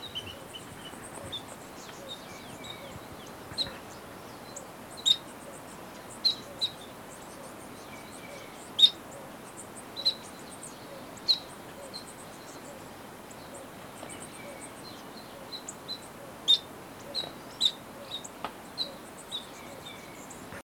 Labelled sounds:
Orange-banded Flycatcher (Nephelomyias lintoni)
- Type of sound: call